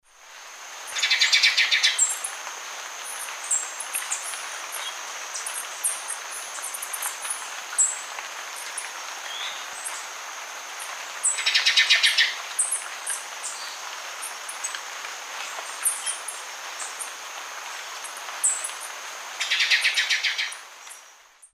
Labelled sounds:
Ochre-breasted Tanager (Chlorothraupis stolzmanni)
- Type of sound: call
- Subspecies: stolzmanni
- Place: Pichincha: Mindo area, Ecuador
- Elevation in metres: 1400